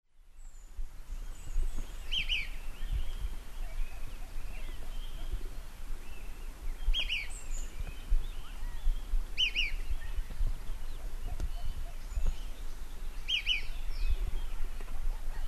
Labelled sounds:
Chilean Elaenia (Elaenia chilensis)
- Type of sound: song
- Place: PN La Campana, Chile
- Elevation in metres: 400
- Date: 2007-09-29 08:00